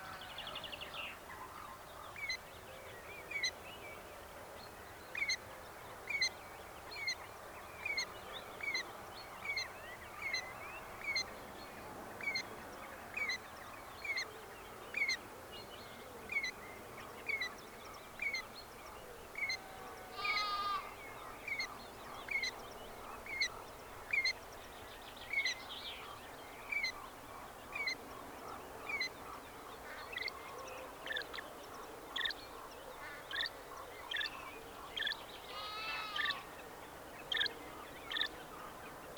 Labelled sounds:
Great Grey Shrike (Lanius excubitor)